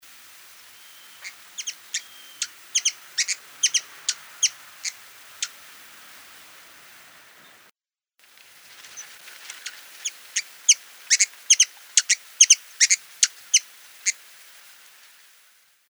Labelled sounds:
Hyacinth Visorbearer (Augastes scutatus)
- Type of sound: song
- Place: Diamantina, MG. Road to Milho Verde, Brazil
- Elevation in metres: 965
- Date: 1999-04-02 11:15
- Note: Two cuts of a bird singing on a perch in a small tree in montane pastureland on rocky ground